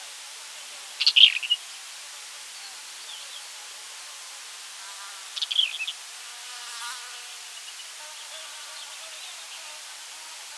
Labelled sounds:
Western Black-eared Wheatear (Oenanthe hispanica)
- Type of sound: call, song
- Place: Tudela (near Ablitas), Navarra, Navarra, Spain
- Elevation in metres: 380
- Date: 2018-07-03 07:00